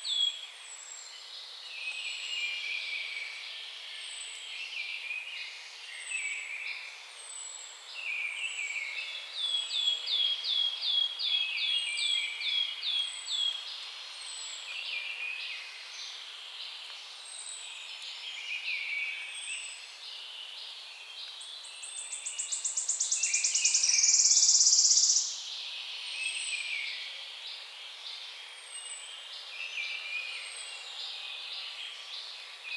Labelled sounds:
Wood Warbler (Phylloscopus sibilatrix)
- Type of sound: song